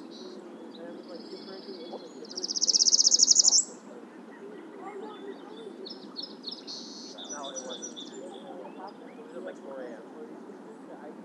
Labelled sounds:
Northern Parula (Setophaga americana)
- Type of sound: song